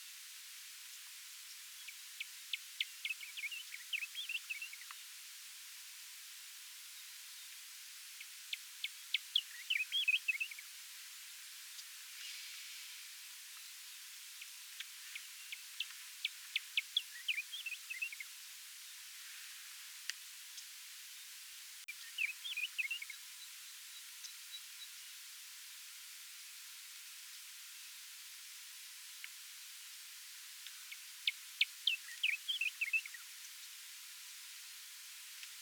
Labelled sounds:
Moustached Grass Warbler (Melocichla mentalis)
- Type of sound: song
- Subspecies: amauroura
- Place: Near Mokoyeti River, Nairobi National Park, Nairobi County, Kenya
- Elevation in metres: 1600
- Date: 2015-12-20 07:58
- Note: Bird singing and preening on low thorn bush, about 2 metres high. Recording extracted from camera video. Amplified, noise below 300 kHz removed, and high pass filter applied using Audacity